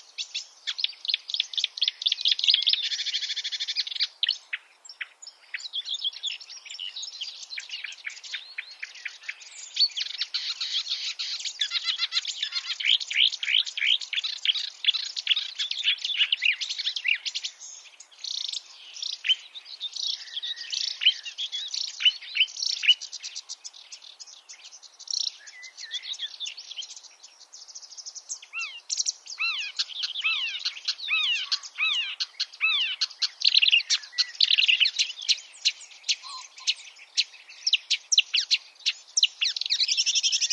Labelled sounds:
Marsh Warbler (Acrocephalus palustris)
- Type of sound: song